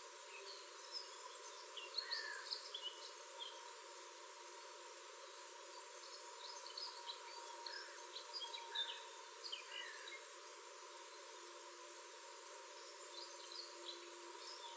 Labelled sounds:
Eurasian Blackcap (Sylvia atricapilla)
- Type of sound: song